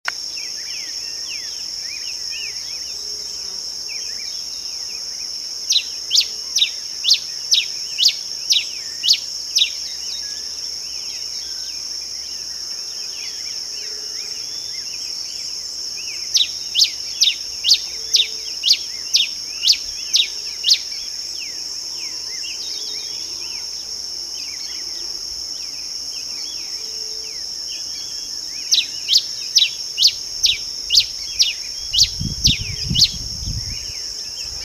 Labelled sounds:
Red Pileated Finch (Coryphospingus cucullatus)
- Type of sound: song
- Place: Estancia El cachape, Chaco, Argentina
- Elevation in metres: 60
- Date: 2015-11-27 08:00